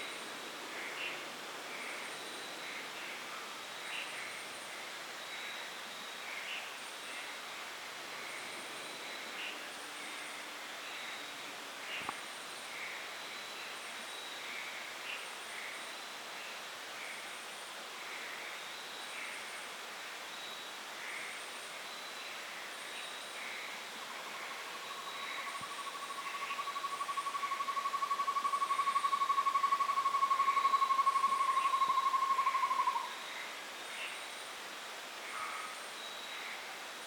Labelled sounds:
Asian Barred Owlet (Glaucidium cuculoides)
- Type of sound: song